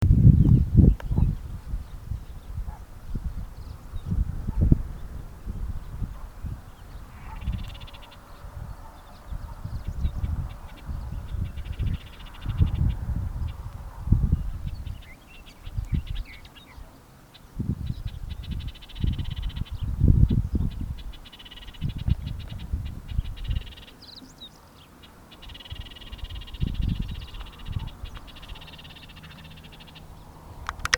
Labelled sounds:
Arabian Warbler (Curruca leucomelaena)
- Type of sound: alarm call
- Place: Abha, Aseer Province, Saudi Arabia
- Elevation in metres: 2500
- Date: 2020-06-13 09:00